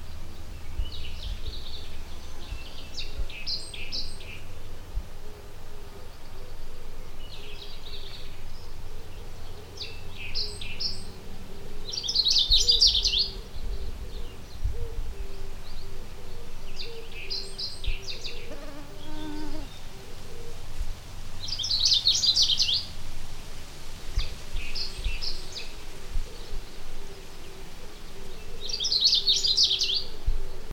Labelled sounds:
Long-tailed Rosefinch (Carpodacus sibiricus)